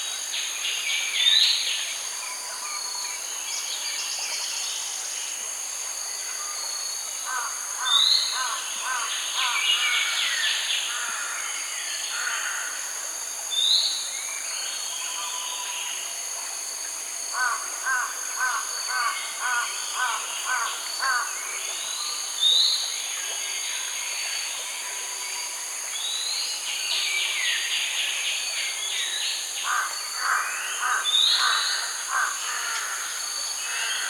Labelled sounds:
Large-billed Crow (Corvus macrorhynchos)
- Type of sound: call